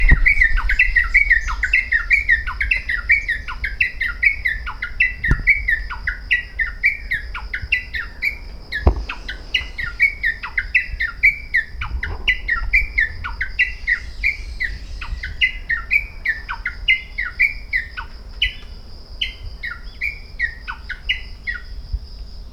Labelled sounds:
Japanese Bush Warbler (Horornis diphone)
- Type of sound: song
- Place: Tokashiki, Shimajiri District, Okinawa, Japan
- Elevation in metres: 20
- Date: 2019-05-11 06:45